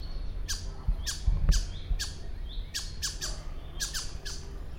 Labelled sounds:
Common Starling (Sturnus vulgaris)
- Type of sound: alarm call
- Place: Nieuw Balinge, Midden-Drenthe, Drenthe, Netherlands
- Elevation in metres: 20
- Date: 2016-05-13 10:30
- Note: Nearby a nest with young birds